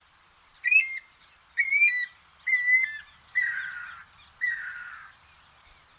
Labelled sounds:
Guira Cuckoo (Guira guira)
- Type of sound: song
- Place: Doutor Pedrinho, Doutor Pedrinho, Santa Catarina, Brazil
- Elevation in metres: 500
- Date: 2015-05-06 10:33